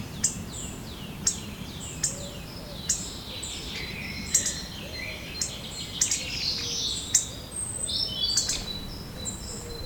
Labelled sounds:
Hawfinch (Coccothraustes coccothraustes)
- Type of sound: call
- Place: Kalmthout, Antwerpen, Vlaanderen, Belgium
- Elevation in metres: 20
- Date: 2018-05-26 00:00